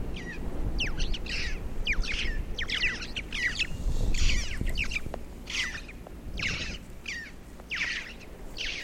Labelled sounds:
Red-billed Chough (Pyrrhocorax pyrrhocorax)
- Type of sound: call
- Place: Arkhust, Tov, Mongolia
- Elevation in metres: 1700
- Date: 2013-06-03 11:00
- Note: Feeding flock